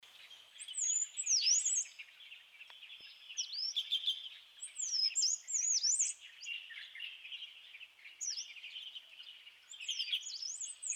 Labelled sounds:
Yellow-browed Warbler (Phylloscopus inornatus)
- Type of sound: call, song
- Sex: male
- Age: adult
- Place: 梦清园, Jingan, Shanghai, Shang Hai Shi, China
- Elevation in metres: 10
- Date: 2023-04-18 12:29